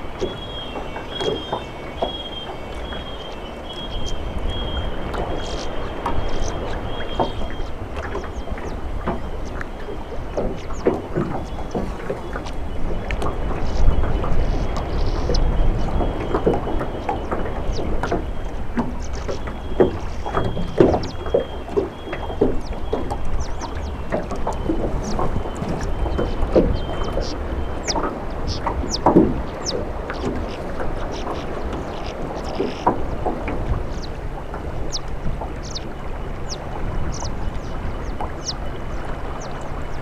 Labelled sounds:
Black-collared Swallow (Pygochelidon melanoleuca)